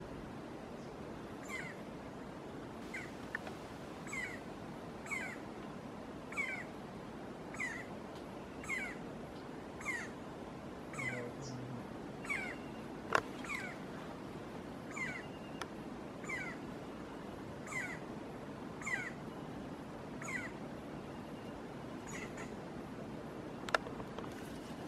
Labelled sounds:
Powerful Woodpecker (Campephilus pollens)
- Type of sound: song
- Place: Salado/San Francisco, Putumayo, Colombia
- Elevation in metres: 2400
- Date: 2015-06-14 18:30